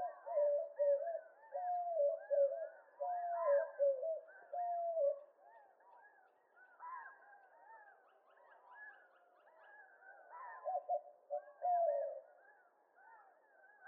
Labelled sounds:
White-winged Dove (Zenaida asiatica)
- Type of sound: song